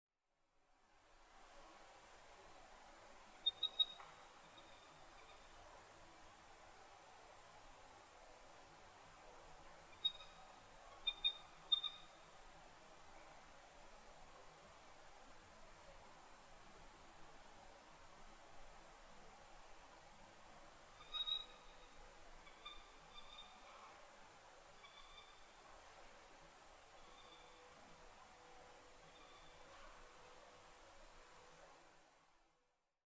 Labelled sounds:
Common Moorhen (Gallinula chloropus)
- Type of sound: nocturnal flight call
- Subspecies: chloropus
- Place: Tianlin Community, Shanghai, China
- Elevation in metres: 10
- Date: 2022-05-25 01:30